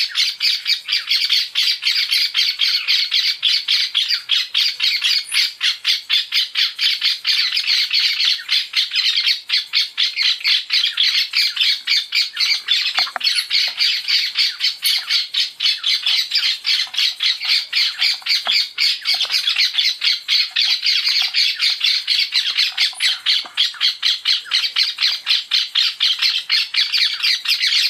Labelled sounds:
Rufous Hornero (Furnarius rufus)
- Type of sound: alarm call